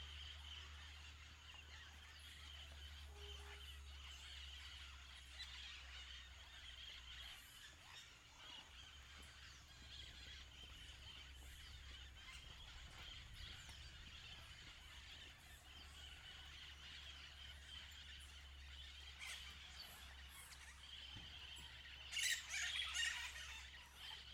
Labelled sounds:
Finsch's Parakeet (Psittacara finschi)
- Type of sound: call